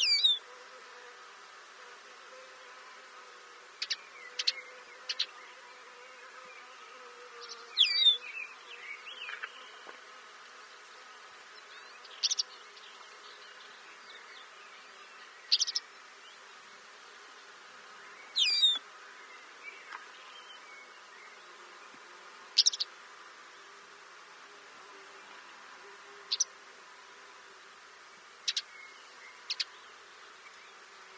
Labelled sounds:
Western Black-eared Wheatear (Oenanthe hispanica)
- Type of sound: song